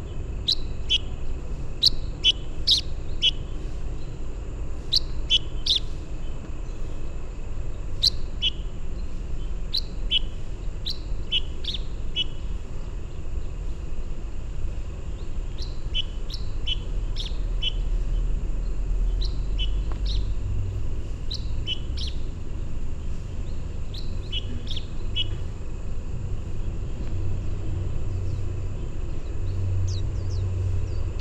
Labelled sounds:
Black Bulbul (Hypsipetes leucocephalus)